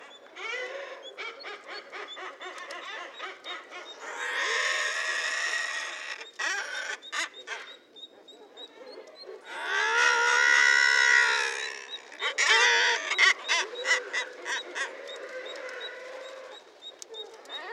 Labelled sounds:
Common Murre (Uria aalge)
- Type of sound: call
- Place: Wicklow, County Wicklow, Ireland
- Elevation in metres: 0
- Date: 2022-05-03 5:30